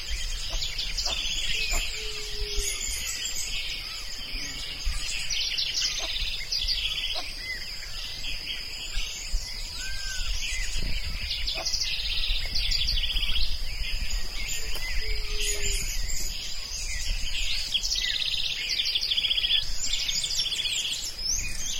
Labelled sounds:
Muscovy Duck (Cairina moschata)
- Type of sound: alarm call